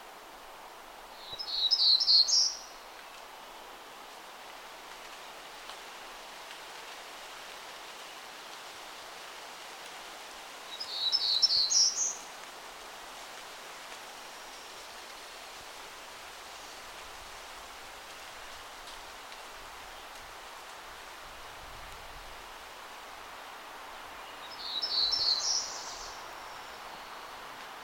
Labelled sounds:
Black-throated Grey Warbler (Setophaga nigrescens)
- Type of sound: song
- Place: Center Road at Milepost 7.36 (across from Olympic Music Fest (near Quilcene), Jefferson County, Washington, United States
- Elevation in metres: 140
- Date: 2020-06-28 09:13